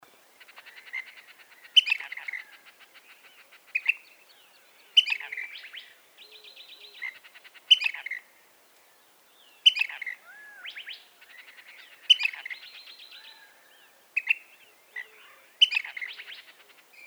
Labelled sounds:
Ash-throated Flycatcher (Myiarchus cinerascens)
- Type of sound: dawn song
- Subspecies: cinerascens
- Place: Portal, Arizona, United States
- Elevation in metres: 1400
- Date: 2009-05-13 04:43